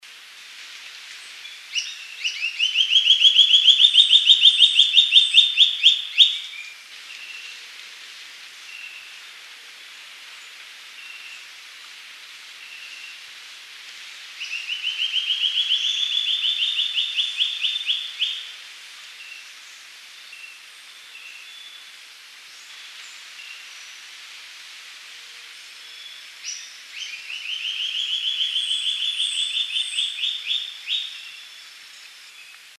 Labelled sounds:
Olivaceous Woodcreeper (Sittasomus griseicapillus)
- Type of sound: song
- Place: Fazenda Recanto, Chã Preta, Alagoas, Brazil
- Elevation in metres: 480
- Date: 2004-03-20 6:47
- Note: DCB 470-2g